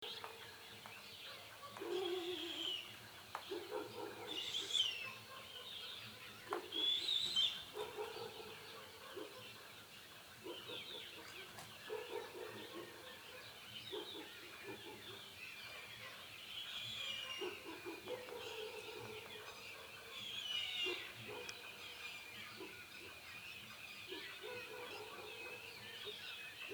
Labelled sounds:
Brown Fish Owl (Ketupa zeylonensis)
- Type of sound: call, Courtship
- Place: Rathuwadhab, Pauri Garhwal, Uttarakhand, India
- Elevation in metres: 700
- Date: 2024-04-21 05:03